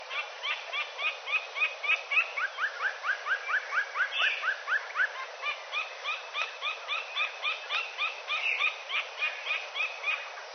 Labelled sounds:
Kakamega Greenbul (Arizelocichla kakamegae)
- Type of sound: call
- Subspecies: kungwensis
- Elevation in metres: 2450
- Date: 2005-12-13 13:32
- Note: Singing from the midstory in mixed montane bamboo / broadleaf forest at Mfitwa forest in Mahale Mountains National Park